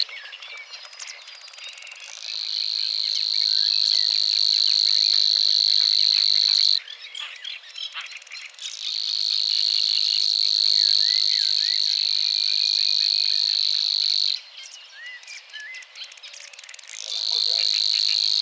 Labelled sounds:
Savi's Warbler (Locustella luscinioides)
- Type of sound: song